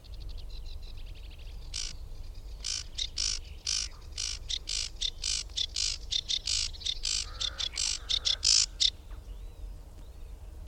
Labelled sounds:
Sedge Warbler (Acrocephalus schoenobaenus)
- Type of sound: song